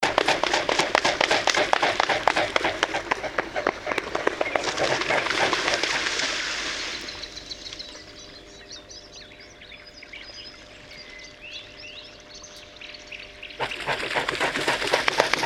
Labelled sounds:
Mute Swan (Cygnus olor)
- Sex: male
- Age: adult
- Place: Munkahusviken, Karlshamn Municipality, Blekinge län, Sweden
- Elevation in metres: 0
- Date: 2021-05-22 07:30
- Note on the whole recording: Male Mute Swan was marking his territory against a pair of Mute swan